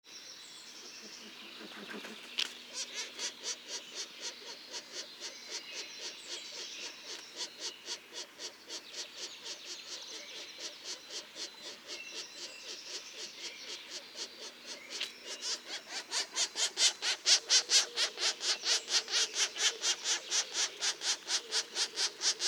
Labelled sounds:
Black Woodpecker (Dryocopus martius)
- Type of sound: begging call, call
- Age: juvenile
- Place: Hulta hage, Tiveden Västergötland, Sweden
- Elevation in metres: 160
- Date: 2014-05-17 00:00
- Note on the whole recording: Recorded with equipment parked at the nest